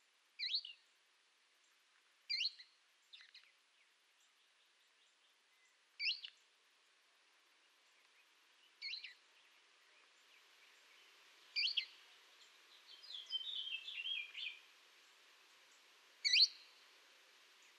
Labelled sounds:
Thick-billed Kingbird (Tyrannus crassirostris)
- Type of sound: call